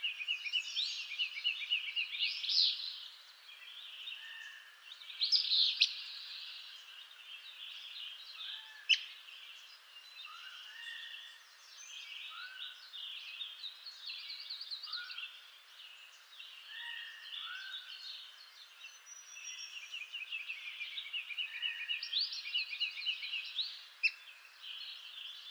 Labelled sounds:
Willow Flycatcher (Empidonax traillii)
- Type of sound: call